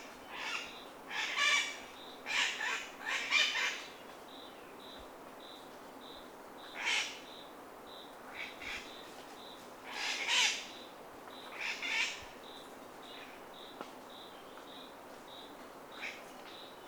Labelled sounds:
Scarlet-fronted Parakeet (Psittacara wagleri)
- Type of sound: call